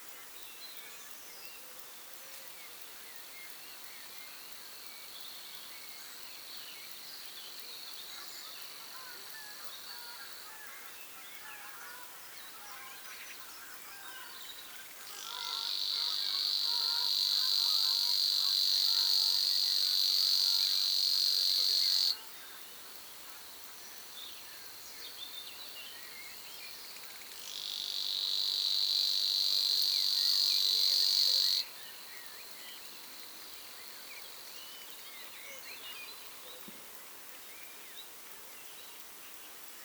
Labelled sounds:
Savi's Warbler (Locustella luscinioides)